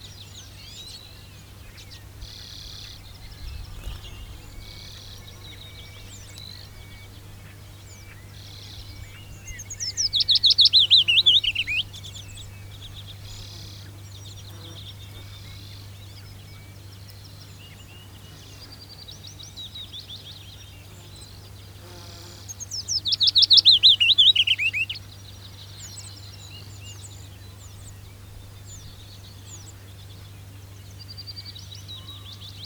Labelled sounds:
Willow Warbler (Phylloscopus trochilus)
- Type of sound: song